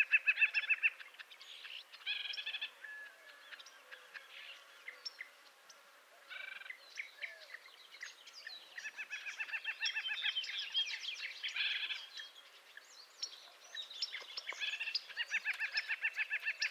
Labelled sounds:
White-breasted Nuthatch (Sitta carolinensis)